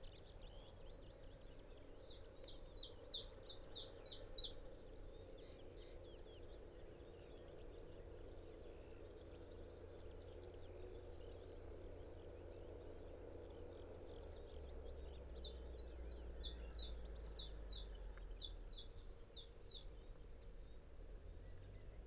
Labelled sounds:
Common Chiffchaff (Phylloscopus collybita)
- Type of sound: song